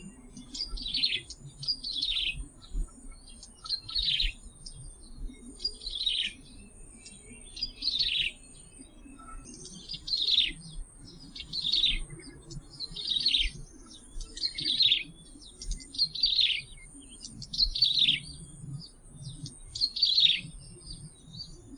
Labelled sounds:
Yellow-bellied Prinia (Prinia flaviventris)